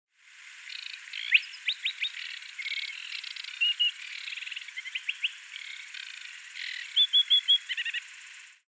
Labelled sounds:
Aquatic Warbler (Acrocephalus paludicola)
- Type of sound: Song
- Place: Biebrza Marshes, Aquatic Warbler reserve, Poland
- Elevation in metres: 110
- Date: 2011-07-20 19:00